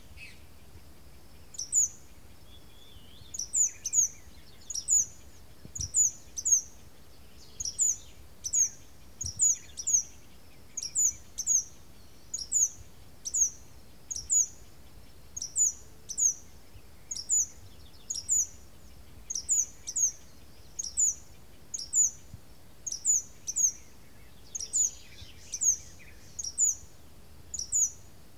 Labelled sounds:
Chestnut-vented Conebill (Conirostrum speciosum)
- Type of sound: call
- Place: Poções, Bahia, Brazil
- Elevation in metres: 900
- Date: 2017-03-15 5:45